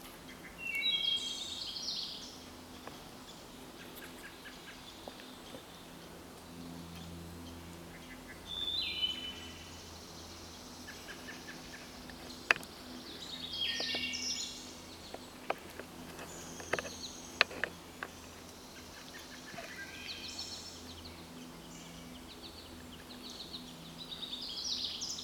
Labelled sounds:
Canada Warbler (Cardellina canadensis)
- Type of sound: song
- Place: Bedford, Middlesex County, Massachusetts, United States
- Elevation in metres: 40
- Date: 2015-06-24 12:05